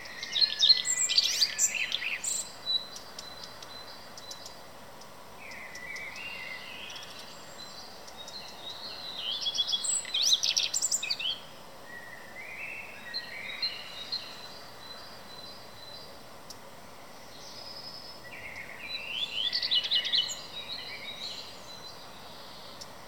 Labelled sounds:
Common Redstart (Phoenicurus phoenicurus)